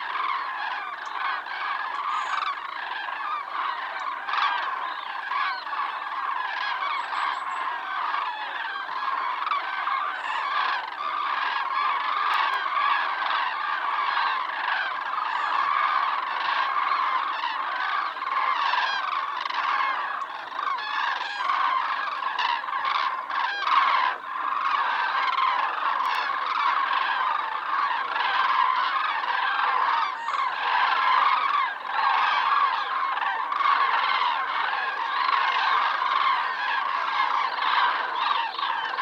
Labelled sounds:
Common Crane (Grus grus)
- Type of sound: call